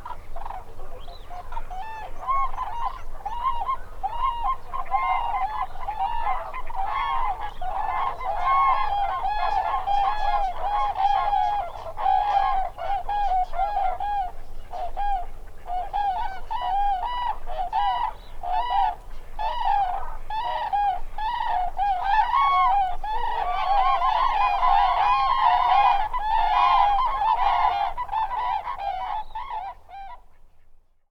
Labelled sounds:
Common Crane (Grus grus)
- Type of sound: call